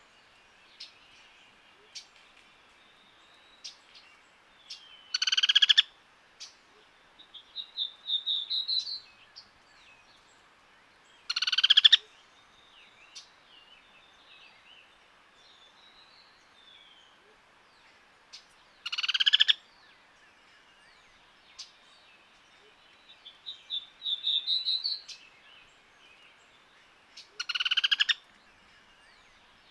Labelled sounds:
Blackish-headed Spinetail (Synallaxis tithys)
- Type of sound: call